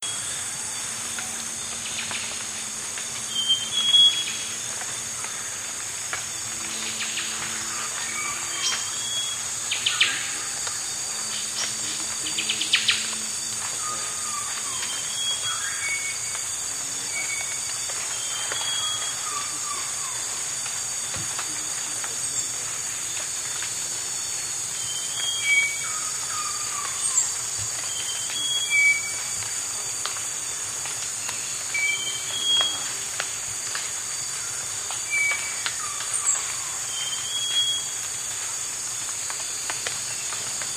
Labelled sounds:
Rufous-winged Philentoma (Philentoma pyrhoptera)
- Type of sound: song
- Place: Mersing (near Endau), Johor, Malaysia
- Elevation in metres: 10
- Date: 2018-03-10 09:30